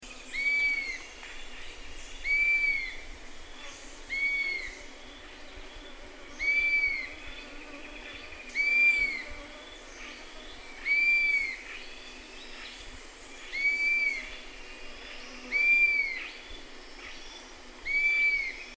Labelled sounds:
Dusky-capped Flycatcher (Myiarchus tuberculifer)
- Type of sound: call
- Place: Salto Apiacás, Alta Floresta, MT, Brazil
- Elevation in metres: 220
- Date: 2017-09-23 07:30